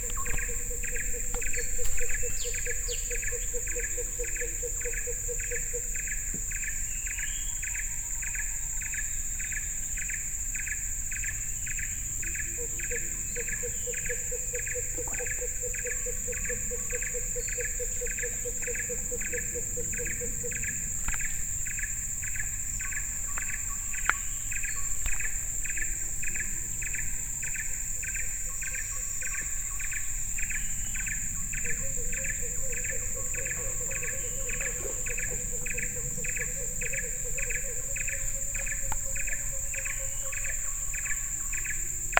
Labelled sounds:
Red-crowned Barbet (Psilopogon rafflesii)
- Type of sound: call
- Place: Kuala Balai Peatswamp, Brunei
- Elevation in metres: 10
- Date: 2019-03-26 09:00